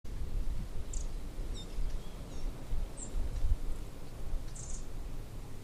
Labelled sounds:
Eurasian Wren (Troglodytes troglodytes)
- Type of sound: call
- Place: lora del río, sevilla, andalucía, Spain
- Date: 2014-11-01